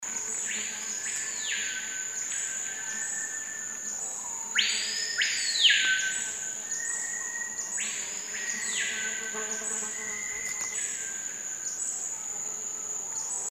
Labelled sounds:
Little Tinamou (Crypturellus soui)
- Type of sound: call
- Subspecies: soui
- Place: Almeirim/Pará, Brazil
- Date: 2011-07-19 07:00